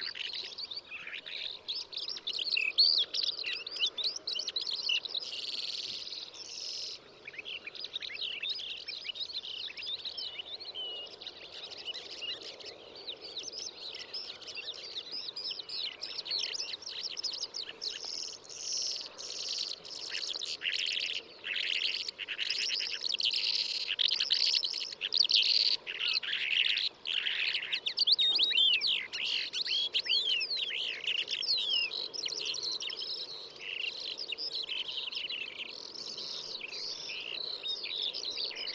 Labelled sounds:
Calandra Lark (Melanocorypha calandra)